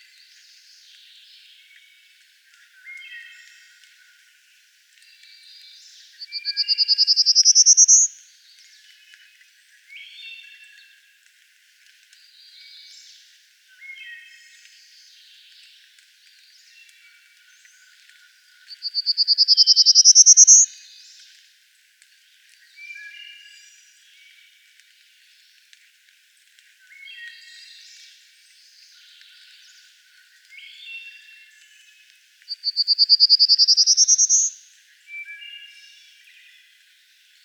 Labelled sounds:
Prairie Warbler (Setophaga discolor)
- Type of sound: song